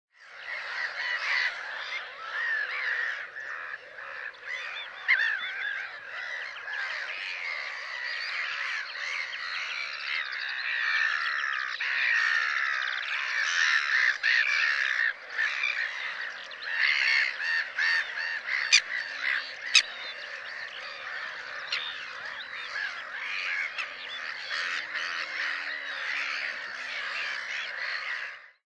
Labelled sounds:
Black-headed Gull (Chroicocephalus ridibundus)
- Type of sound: call
- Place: Tholen, Tholen, Zeeland, Netherlands
- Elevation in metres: 0
- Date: 2019-05-23 11:30
- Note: Calls from a breeding colony